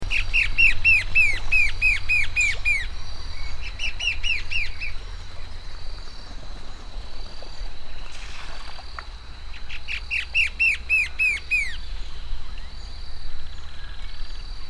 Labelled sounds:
Silvery-flanked Antwren (Myrmotherula luctuosa)
- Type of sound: duet, song
- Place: Reserva Ecológica de Guapi Açu (REGUA), RJ, Brazil
- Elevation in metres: 30
- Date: 2014-09-19 05:38
- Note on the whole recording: Same individual as in XC247213, but with a companion. Singing from short-stature tree growing at edge of large wetland pond at dawn. Signal amplified several dB